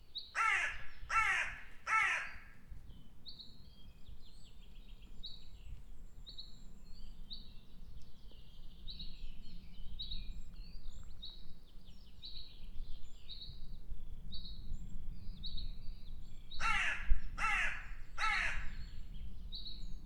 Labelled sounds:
Carrion Crow (Corvus corone)
- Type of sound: call
- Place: Breisgau-Hochschwarzwald (near Feldberg), Freiburg, Baden-Württemberg, Germany
- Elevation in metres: 1300
- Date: 2022-05-21 08:18
- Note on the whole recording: "conversation" of two birds, 0:00.4, 0:16.5, 0:27.6, 0:36.1, 0:44.9, 0:53.5, 1:00.6